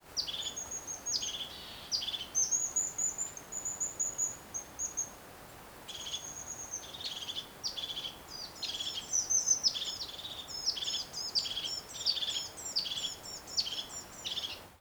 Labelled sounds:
European Crested Tit (Lophophanes cristatus)
- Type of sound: alarm call, call
- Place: Laterns (near Dornbirn), Dornbirn District, Vorarlberg, Austria
- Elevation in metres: 1600
- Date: 2021-10-20 14:45
- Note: subalpine spruce forest